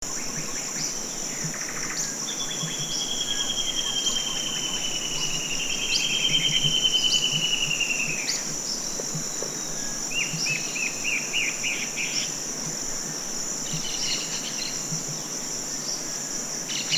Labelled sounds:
White-browed Antbird (Myrmoborus leucophrys)
- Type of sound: song
- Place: Ramal Seringal Cachoeira, Xapuri, Acre, Brazil
- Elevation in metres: 260
- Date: 2013-06-22 07:00